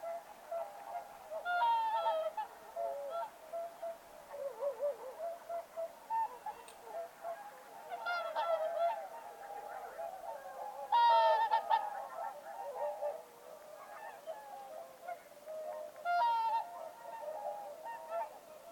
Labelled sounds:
Whooper Swan (Cygnus cygnus)